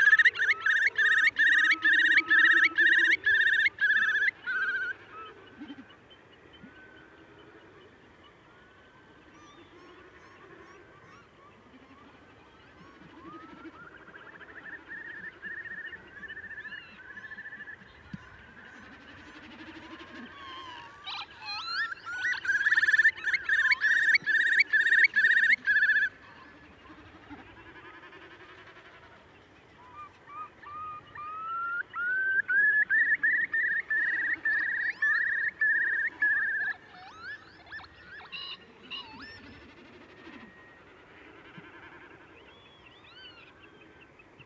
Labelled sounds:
Eurasian Curlew (Numenius arquata)